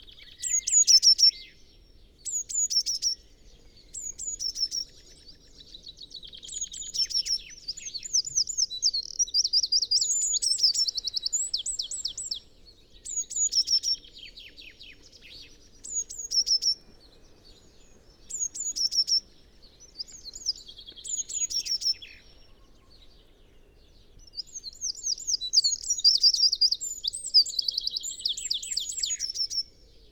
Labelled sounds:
Eurasian Blue Tit (Cyanistes caeruleus)
- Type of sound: call
- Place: Ryedale District (near Helperthorpe), North Yorkshire, England, United Kingdom
- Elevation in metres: 80
- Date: 2017-05-03 05:08
- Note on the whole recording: Blue tit call ... song ..? not filtered ... parabolic ... background noise